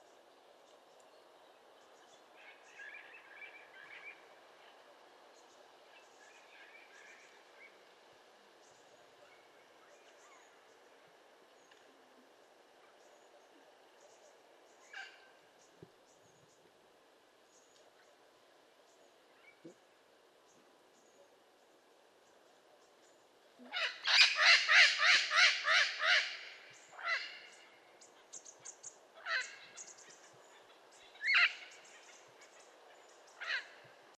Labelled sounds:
Lilac-crowned Amazon (Amazona finschi)
- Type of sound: call
- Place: Rancho Santa Barbara, Sonora, Mexico
- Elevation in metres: 1300
- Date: 2018-05-11 18:03
- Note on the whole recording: a couple of calls from a perched bird, then nothing until after 1:00, when it called on taking off